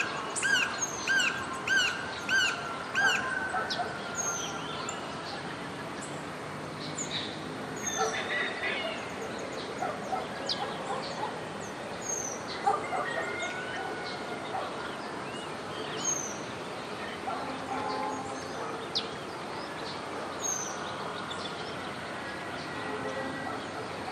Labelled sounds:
Green-barred Woodpecker (Colaptes melanochloros)
- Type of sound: song